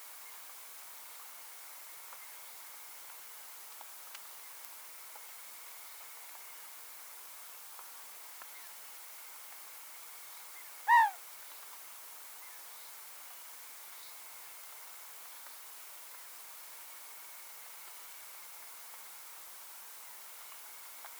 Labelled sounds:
Long-whiskered Owlet (Xenoglaux loweryi)
- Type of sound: song